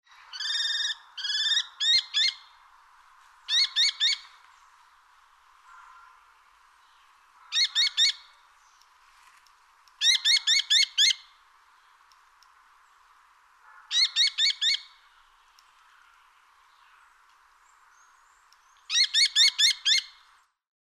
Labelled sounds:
Common Kestrel (Falco tinnunculus)
- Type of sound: call
- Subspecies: tinnunculus
- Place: Gmina Sochaczew (near Mokas), sochaczewski, mazowieckie, Poland
- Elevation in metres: 80
- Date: 2020-04-14 13:00